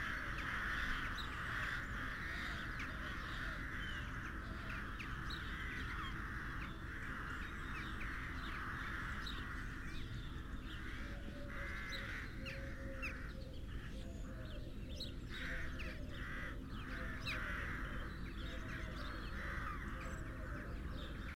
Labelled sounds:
Rook (Corvus frugilegus)